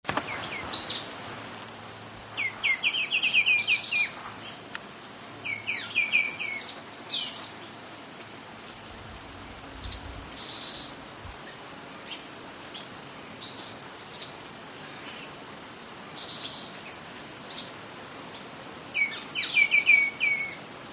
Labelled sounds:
White-winged Becard (Pachyramphus polychopterus)
- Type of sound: song
- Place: RNA Arrierito Antioqueño, Anorí, Antioquia, Colombia
- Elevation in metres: 1750
- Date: 2007-06-17